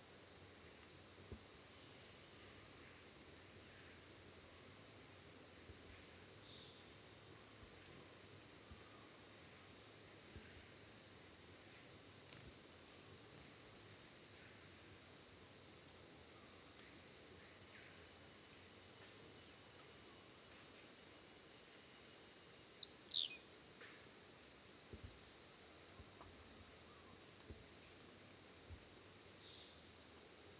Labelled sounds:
Red-headed Manakin (Ceratopipra rubrocapilla)